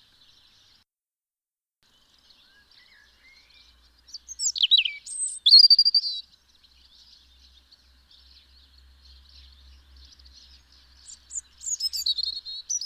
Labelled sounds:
European Robin (Erithacus rubecula)
- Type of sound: song